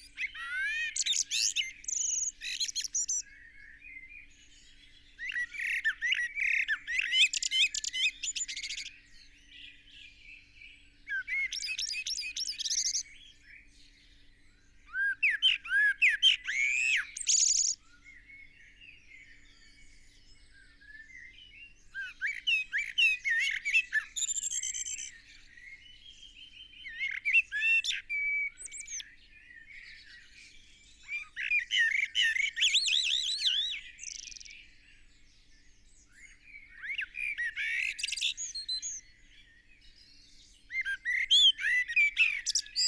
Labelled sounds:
Common Blackbird (Turdus merula)
- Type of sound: song